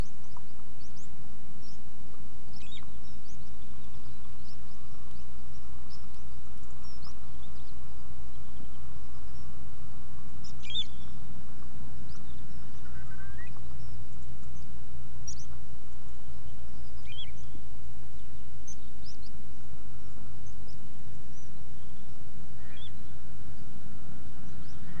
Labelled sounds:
American Golden Plover (Pluvialis dominica)
- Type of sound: flight call
- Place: Ballyvoge, Cork, County Cork, Ireland
- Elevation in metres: 50
- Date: 2021-10-12 07:30